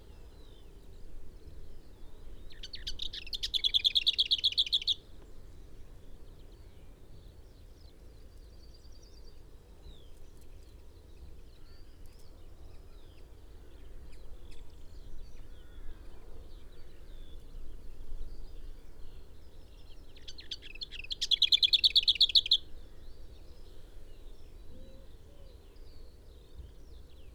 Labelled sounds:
Lesser Whitethroat (Curruca curruca)
- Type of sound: song